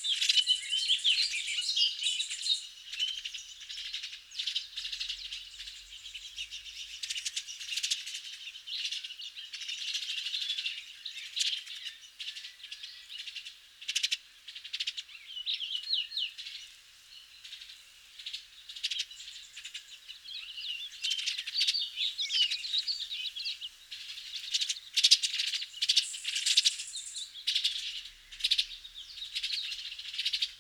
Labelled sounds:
Orchard Oriole (Icterus spurius)